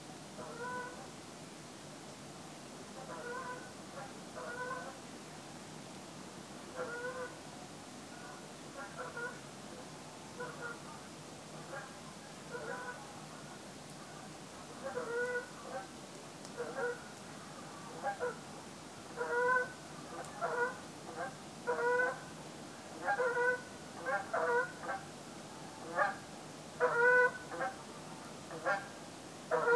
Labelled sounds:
Canada Goose (Branta canadensis)